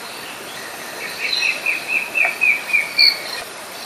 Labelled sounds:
White-flanked Antwren (Myrmotherula axillaris)
- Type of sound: song
- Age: adult
- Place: Reserva Natural da Vale - Linhares, Espirito Santo, Brazil
- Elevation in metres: 70
- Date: 2019-10-19 5:57